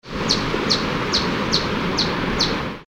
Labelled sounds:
Fawn-breasted Brilliant (Heliodoxa rubinoides)
- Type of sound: song
- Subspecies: cervinigularis
- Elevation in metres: 2100
- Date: 1991-09-25 6:55